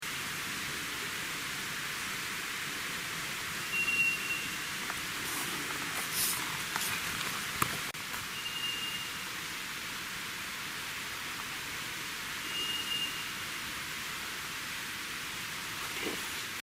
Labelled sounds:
White's Thrush (Zoothera aurea)
- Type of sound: call, song
- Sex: male
- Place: Nara Prefecture (near Mitsue-mura), Nara-ken, Japan
- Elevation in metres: 535
- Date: 2017-05-25 23:15